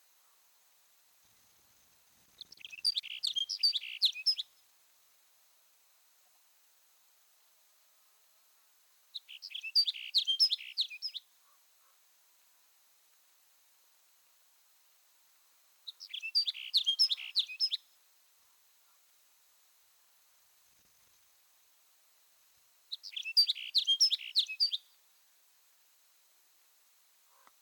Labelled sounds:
Bell's Sparrow (Artemisiospiza belli)
- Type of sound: song